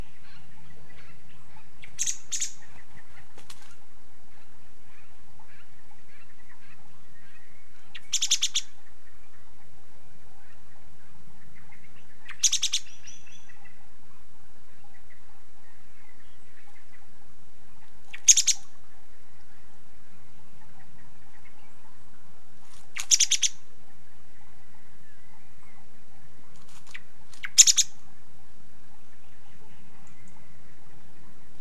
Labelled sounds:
Song Thrush (Turdus philomelos)
- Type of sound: alarm call
- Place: Ireland (near Buttevant), Cork, County Cork, Ireland
- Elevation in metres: 90
- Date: 2021-04-11 10:00